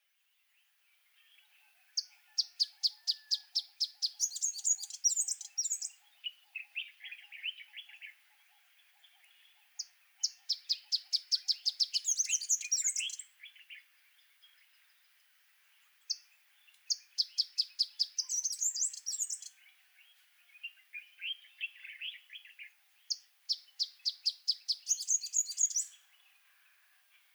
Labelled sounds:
Beautiful Sunbird (Cinnyris pulchellus)
- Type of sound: song
- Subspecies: pulchellus
- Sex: male
- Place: Diembéring (fields NE), Oussouye, Casamance, Senegal
- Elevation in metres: 10
- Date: 2017-03-08 07:00